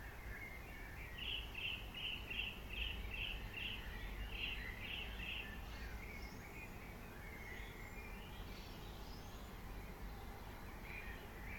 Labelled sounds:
Song Thrush (Turdus philomelos)
- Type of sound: song
- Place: Region Hannover (near Uetze), Niedersachsen, Germany
- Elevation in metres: 60
- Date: 2021-03-17 07:35
- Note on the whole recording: Morning chorus at home